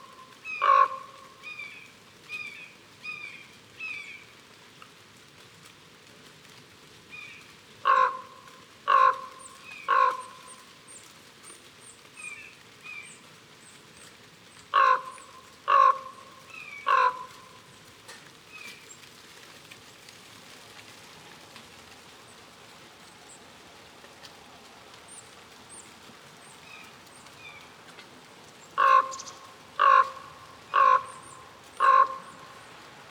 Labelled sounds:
Northern Raven (Corvus corax)
- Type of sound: call